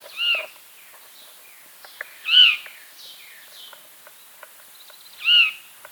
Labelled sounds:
Veery (Catharus fuscescens)
- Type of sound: call
- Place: Murphy-Hanrehan Park Reserve, Dakota, Minnesota, United States
- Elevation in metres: 280
- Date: 2011-05-28 11:36